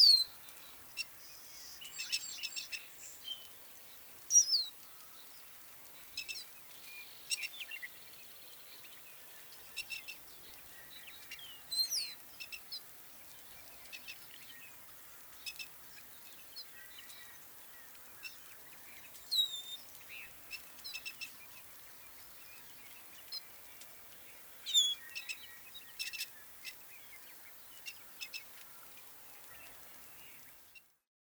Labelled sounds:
Lesser Goldfinch (Spinus psaltria)
- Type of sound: call